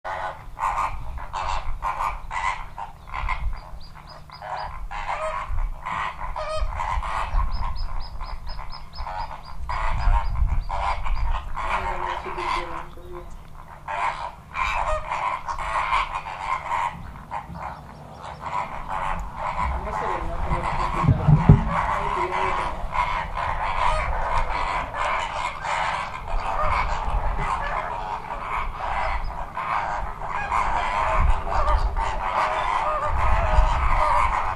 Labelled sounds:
Greater Flamingo (Phoenicopterus roseus)
- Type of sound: call
- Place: dehesa de abajo, puebla del río, sevilla, andalucía, Spain
- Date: 2014-06-25
- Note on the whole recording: A group feeding in the water. A great lake with natural vegetation with a forest with pine trees and olea europaea var. silvestris. Grupo comiendo en un lago. El entorno consiste en un gran lago con vegetación acuática y un bosque de pinos y acebuches